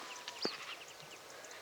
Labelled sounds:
Richard's Pipit (Anthus richardi)
- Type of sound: call, flight call
- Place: Mas Chauvet / ISTRES, France
- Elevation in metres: 30
- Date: 2021-11-21 10:00